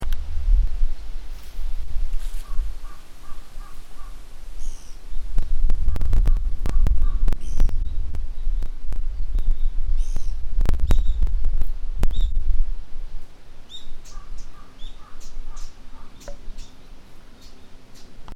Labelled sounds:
Japanese Pygmy Woodpecker (Yungipicus kizuki)
- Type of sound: call
- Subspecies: nippon
- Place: Maioka Park, Japan
- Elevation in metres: 60
- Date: 2011-04-12 8:30